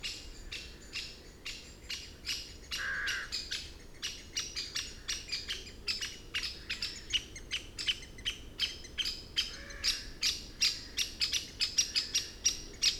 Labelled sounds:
Great Spotted Woodpecker (Dendrocopos major)
- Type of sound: alarm call, call
- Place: Ryedale District (near West Heslerton), North Yorkshire, England, United Kingdom
- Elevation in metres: 160
- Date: 2014-06-11 07:09
- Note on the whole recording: Great spotted woodpecker ... not filtered ... parabolic ... recorded close to nest